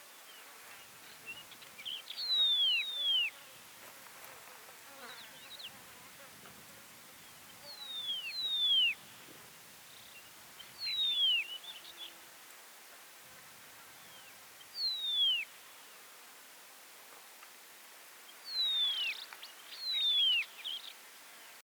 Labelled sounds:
Eastern Long-billed Lark (Certhilauda semitorquata)
- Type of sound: song